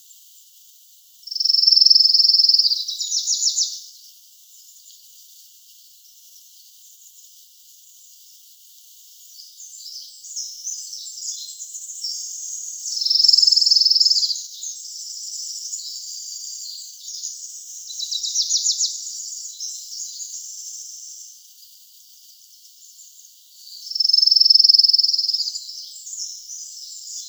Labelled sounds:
Orange-crowned Warbler (Leiothlypis celata)
- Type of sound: song
- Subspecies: lutescens
- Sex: male
- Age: adult
- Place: Myrtle Point, Coos County, Oregon, United States
- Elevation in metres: 30
- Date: 2021-04-21 12:53